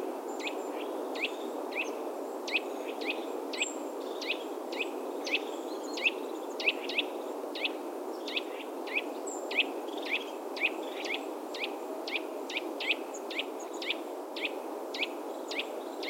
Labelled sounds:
Eurasian Nuthatch (Sitta europaea)